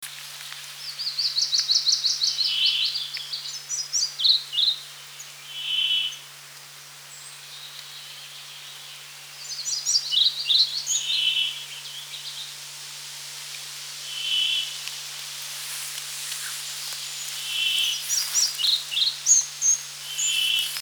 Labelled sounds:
Brambling (Fringilla montifringilla)
- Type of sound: song
- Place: Hel, pucki, pomorskie, Poland
- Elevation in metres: 10
- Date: 2018-06-02 09:00